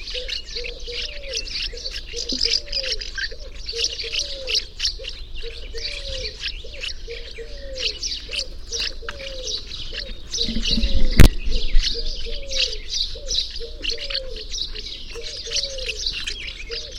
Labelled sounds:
Eurasian Collared Dove (Streptopelia decaocto)
- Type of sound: song